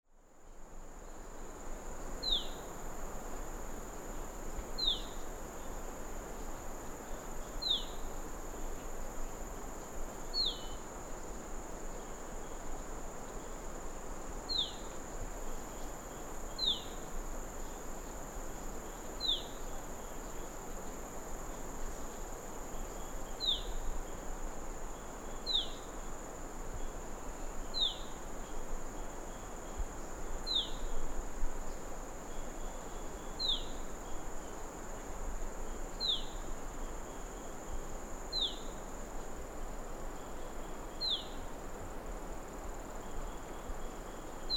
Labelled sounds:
Golden-faced Tyrannulet (Zimmerius chrysops)
- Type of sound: call
- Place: Reserva Forestal Protectora Cuenca Alta Río Mocoa- Campucana Mocoa, Putumayo, Colombia
- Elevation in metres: 1300
- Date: 2016-07-18 11:30